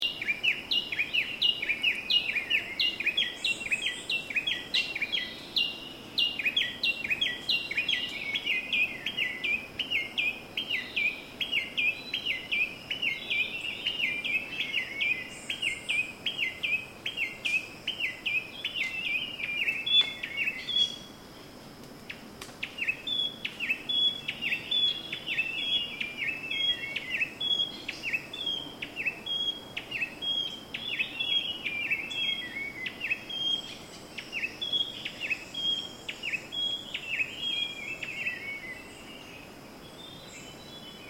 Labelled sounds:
Philippine Tailorbird (Orthotomus castaneiceps)
- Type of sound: song
- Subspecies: rabori
- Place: Negros; Mt. Canlaon, Philippines
- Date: 2010-04-30
- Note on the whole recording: Previously published on AVoCet as AV10707. Certainty: 100%. ID determined by: not specifically indicated; recordist normally sees birds recorded and indicates if any question. GPS: estimate from Google Earth